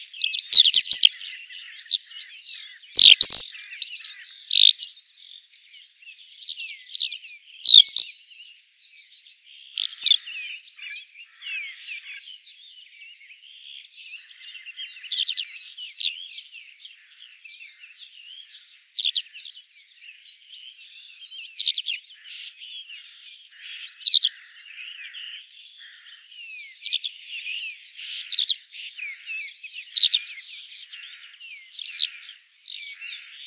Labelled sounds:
Eurasian Skylark (Alauda arvensis)
- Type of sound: alarm call
- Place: Mousseaux-sur-Seine, Yvelines, Île-de-France, France
- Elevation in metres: 40
- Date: 2017-04-02 09:00